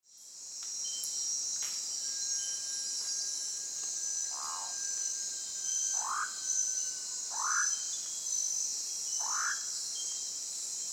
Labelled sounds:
Blackish Nightjar (Nyctipolus nigrescens)
- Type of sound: display
- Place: Mana, piste Degrad Florian, French Guiana
- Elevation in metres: 42
- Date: 2008-10-18